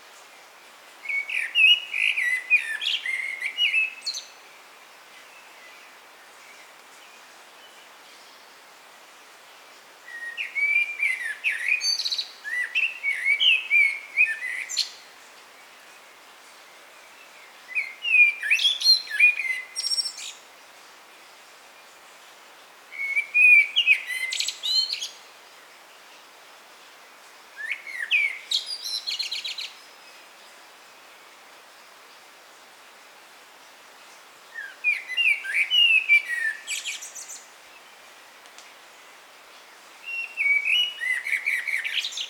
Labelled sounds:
Common Blackbird (Turdus merula)
- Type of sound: song